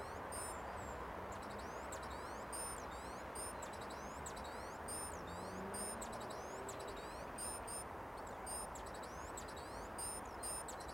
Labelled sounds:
Great Tit (Parus major)